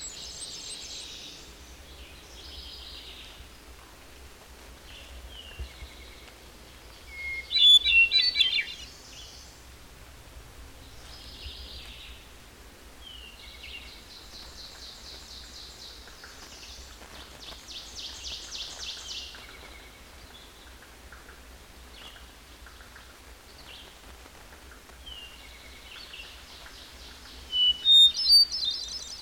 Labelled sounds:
Hermit Thrush (Catharus guttatus)